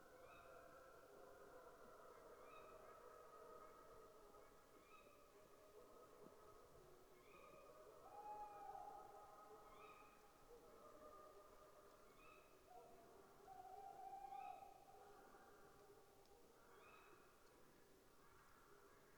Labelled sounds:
Tawny Owl (Strix aluco)